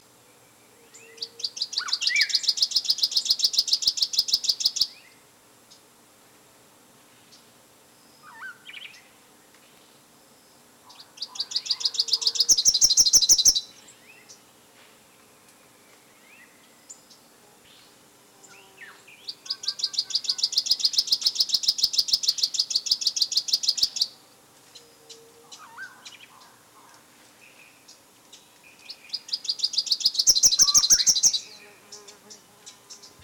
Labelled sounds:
Rufous-capped Warbler (Basileuterus rufifrons)
- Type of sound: song
- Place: Cerro de San Juan, Nayarit, Mexico
- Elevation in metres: 1000
- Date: 2002-03-30 07:00
- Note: ID certainty 100%. (Archiv. tape 144 side A track 14 seq. A)